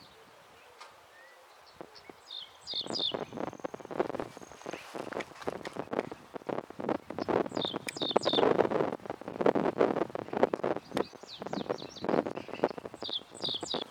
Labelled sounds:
Dickcissel (Spiza americana)
- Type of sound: song
- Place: Weston, Las Animas County, Colorado, United States
- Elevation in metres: 2000
- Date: 2018-06-21 12:20